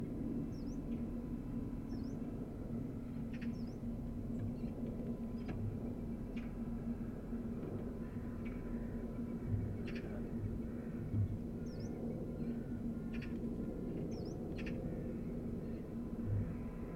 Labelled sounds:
Yellow-browed Warbler (Phylloscopus inornatus)
- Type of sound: call
- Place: Wigrams Turn Marina, Warwickshire, England, United Kingdom
- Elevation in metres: 307
- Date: 2018-10-29 09:30